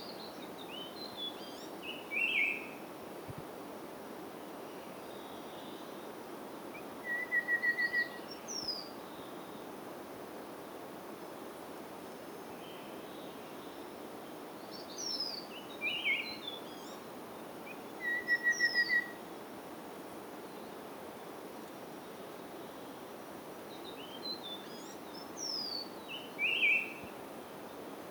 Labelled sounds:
Rufous-capped Babbler (Cyanoderma ruficeps)
- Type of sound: song